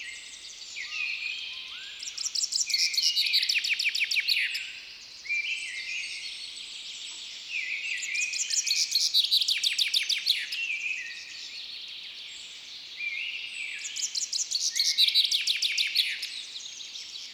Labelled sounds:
Common Chaffinch (Fringilla coelebs)
- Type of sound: song